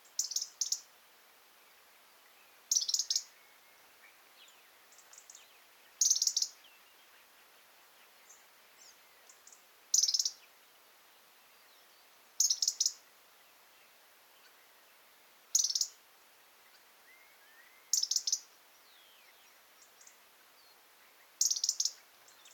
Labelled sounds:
European Robin (Erithacus rubecula)
- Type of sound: call